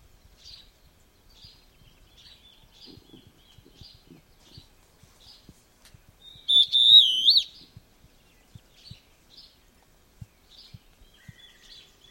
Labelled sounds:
Stripe-backed Antbird (Myrmorchilus strigilatus)
- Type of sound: song